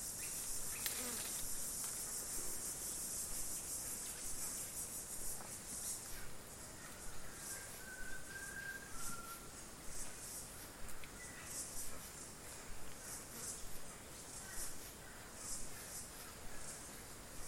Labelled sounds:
Red-tailed Bristlebill (Bleda syndactylus)